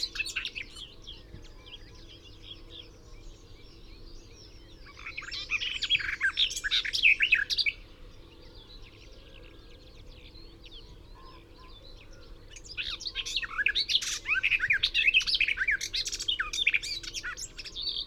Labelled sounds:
Garden Warbler (Sylvia borin)
- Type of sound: song